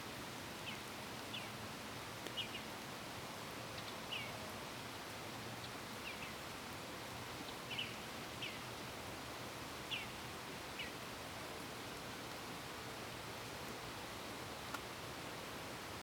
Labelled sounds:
Western Bluebird (Sialia mexicana)
- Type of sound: song
- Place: Scotts Valley, Santa Cruz County, California, United States
- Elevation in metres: 240
- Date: 2016-03-07 05:30